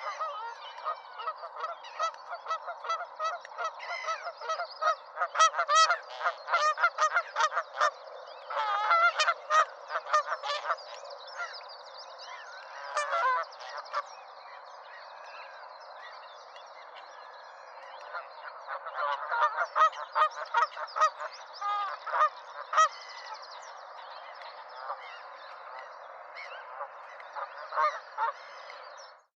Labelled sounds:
Canada Goose (Branta canadensis)